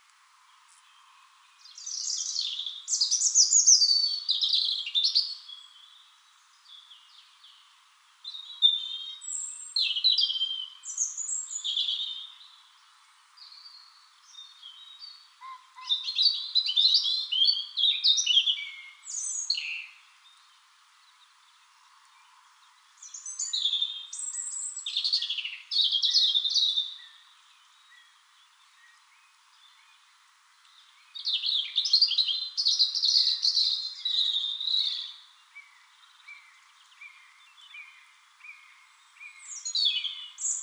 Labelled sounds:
European Robin (Erithacus rubecula)
- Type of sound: song